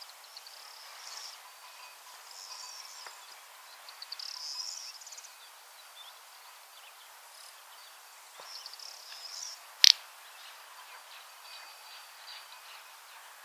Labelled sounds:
Little Bustard (Tetrax tetrax)
- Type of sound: song